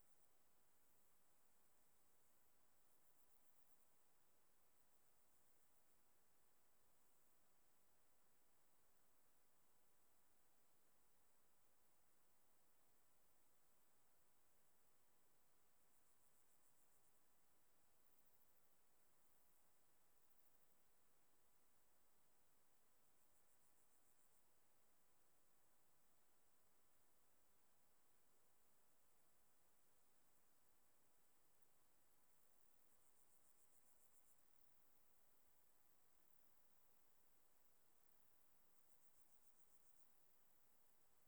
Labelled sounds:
Uhagon's Grasshopper (Omocestus uhagonii)
- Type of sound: calling song
- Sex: male
- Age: adult
- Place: (Madrid) Alto de Navocerrada, 12 july 2019 loc 2, Spain
- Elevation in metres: 2150
- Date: 2019-07-12 13:54